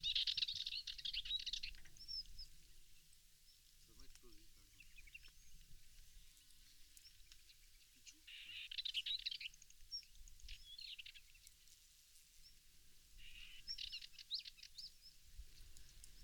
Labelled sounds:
Dartford Warbler (Curruca undata)
- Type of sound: song
- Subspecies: undata
- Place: Aumelas, Hérault, Languedoc-Roussillon Midi-Pyrénées, France
- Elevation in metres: 260
- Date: 2019-05-15 11:30